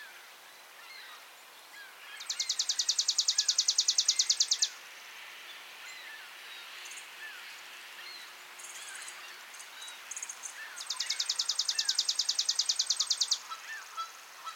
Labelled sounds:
Chipping Sparrow (Spizella passerina)
- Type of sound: song